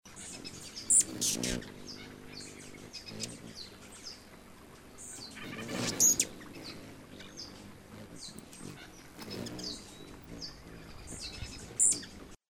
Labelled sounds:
Rufous Hummingbird (Selasphorus rufus)
- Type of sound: call
- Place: Portal, Arizona, United States
- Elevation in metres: 1400
- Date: 2009-08-03 18:05
- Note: adult male agonistic calls in feeder environment, wing whine